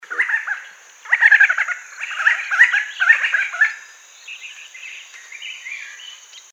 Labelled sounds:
Resplendent Quetzal (Pharomachrus mocinno)
- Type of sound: call
- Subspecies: mocinno
- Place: Campamento El Triunfo, Chiapas, Mexico
- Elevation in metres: 1900
- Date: 2015-03-23 18:19
- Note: two birds in chasing flight